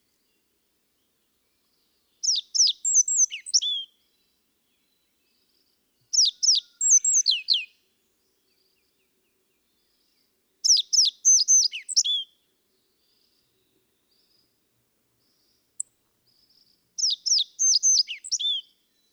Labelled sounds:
Yellow Bunting (Emberiza sulphurata)
- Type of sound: song